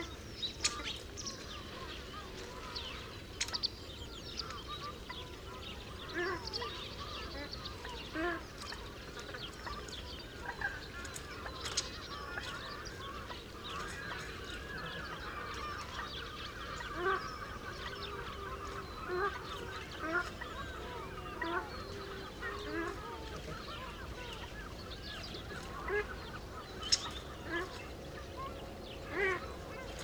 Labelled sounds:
Western Swamphen (Porphyrio porphyrio)
- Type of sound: call